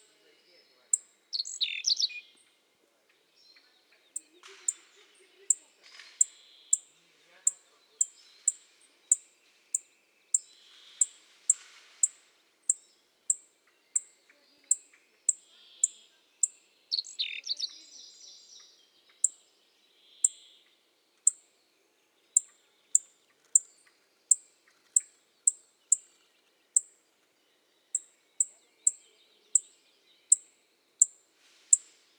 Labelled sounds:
Black-faced Bunting (Emberiza spodocephala)